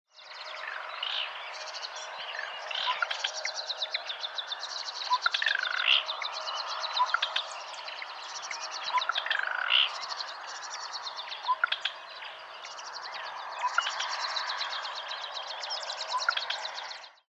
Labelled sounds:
Red-naped Bushshrike (Laniarius ruficeps)
- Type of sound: duet, song
- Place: South of Yabello, Ethiopia
- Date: 2015-12-15 8:30